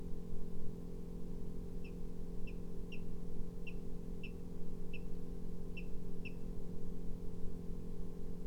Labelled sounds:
Water Rail (Rallus aquaticus)
- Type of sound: nocturnal flight call
- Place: Minnertsga, Waadhoeke, Friesland, Netherlands
- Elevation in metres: 0
- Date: 2024-03-20 02:30